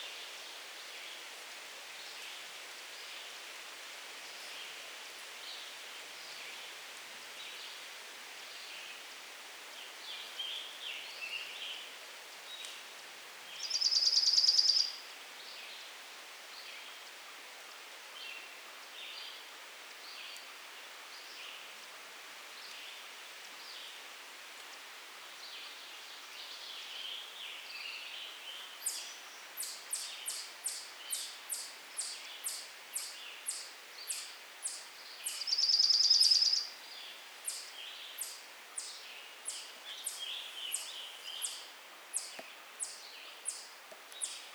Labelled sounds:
Dark-eyed Junco (Junco hyemalis)
- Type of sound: song